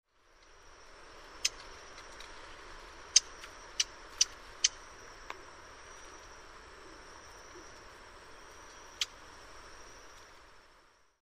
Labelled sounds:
Fiji Bush Warbler (Horornis ruficapilla)
- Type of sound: call
- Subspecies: badiceps
- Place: FEA Tower Trail, Colo y Suva, Viti Levu, Fiji
- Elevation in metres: 280
- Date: 2012-06-23 09:17
- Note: Warning calls. Recording equipment: Telinga pro 7 stereo dat mic, sound devices 702